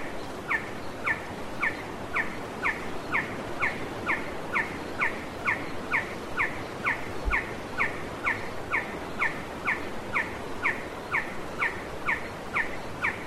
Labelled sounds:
Rufous-vented Tapaculo (Scytalopus femoralis)
- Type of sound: song